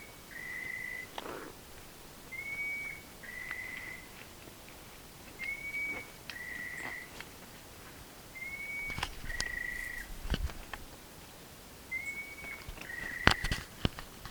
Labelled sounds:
Muisca Antpitta (Grallaria rufula)
- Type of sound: alarm call